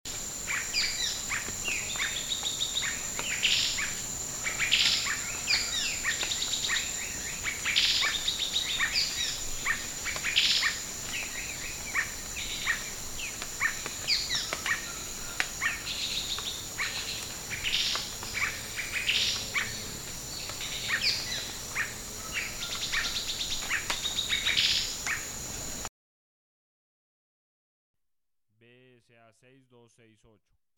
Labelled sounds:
White-flanked Antwren (Myrmotherula axillaris)
- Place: PNN Chiribiquete, cunaré- Amú, Colombia
- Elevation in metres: 350
- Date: 2001-01-02